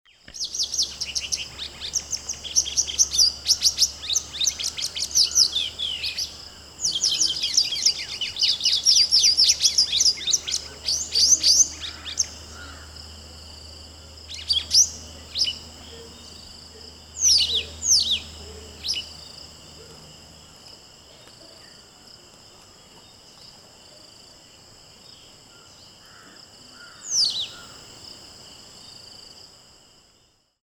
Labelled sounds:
White-browed Wagtail (Motacilla maderaspatensis)
- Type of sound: song
- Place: Sethumadai, Coimbatore, Tamil Nadu, India
- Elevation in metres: 340
- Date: 2014-11-28 06:38